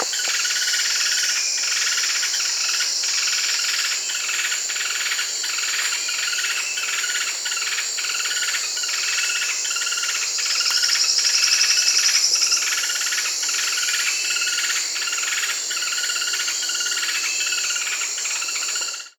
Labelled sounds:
Plain-brown Woodcreeper (Dendrocincla fuliginosa)
- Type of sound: call
- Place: Sani Lodge, Sucumbíos, Ecuador
- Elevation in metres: 240
- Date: 2019-06-26 08:00